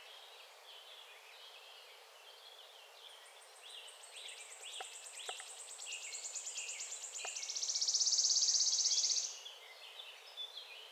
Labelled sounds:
Wood Warbler (Phylloscopus sibilatrix)